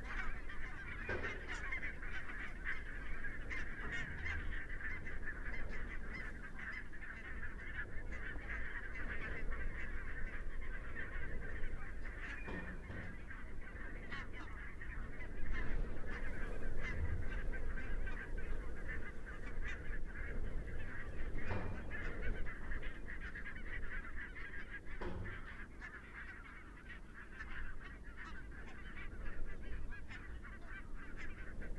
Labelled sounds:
Barnacle Goose (Branta leucopsis)